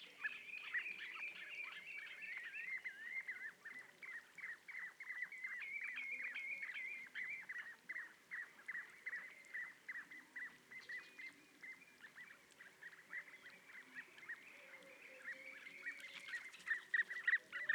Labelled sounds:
Common Ringed Plover (Charadrius hiaticula)